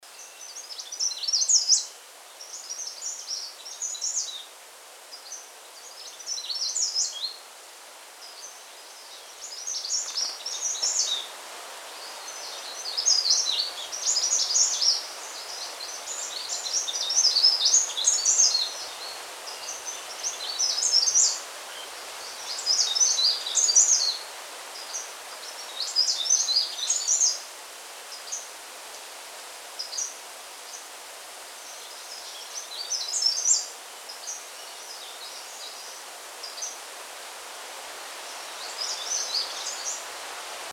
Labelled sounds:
Island Leaf Warbler (Phylloscopus poliocephalus)
- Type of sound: song
- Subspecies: becki
- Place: Chupukama Ridge Guadalcanal 1470m, Solomon Islands
- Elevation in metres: 1450
- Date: 2015-09-13 19:46